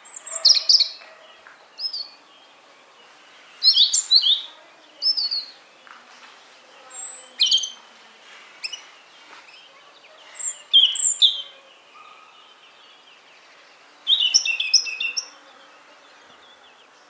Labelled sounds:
European Robin (Erithacus rubecula)
- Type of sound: song